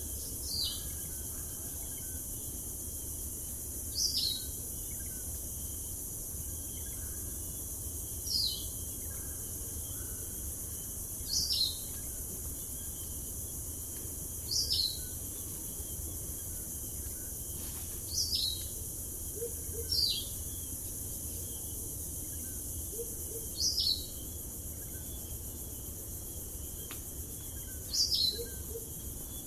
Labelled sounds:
Lesser Greenlet (Pachysylvia decurtata)
- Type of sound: song